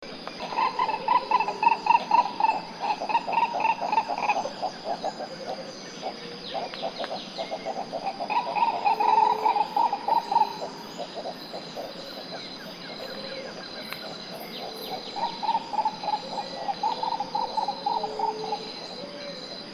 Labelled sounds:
Green Ibis (Mesembrinibis cayennensis)
- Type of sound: song
- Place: Barra Bonita, São Paulo, Brazil
- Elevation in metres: 500
- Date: 2016-12-13 06:00
- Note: FCF01871 - Fonoteca Casa da Floresta